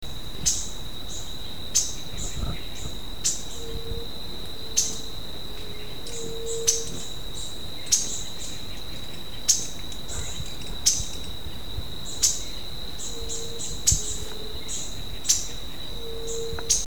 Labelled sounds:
Black-goggled Tanager (Trichothraupis melanops)
- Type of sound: call
- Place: Parque Estadual Mata dos Godoy, Londrina, Parana, Brazil
- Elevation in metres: 600
- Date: 2010-04-30 7:39